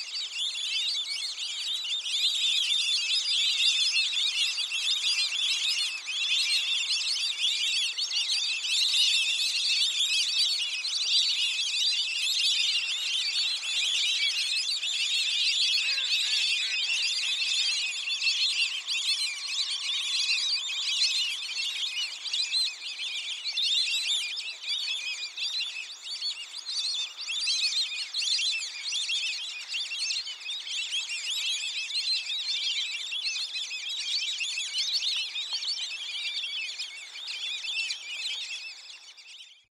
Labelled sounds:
White-faced Whistling Duck (Dendrocygna viduata)
- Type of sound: flight call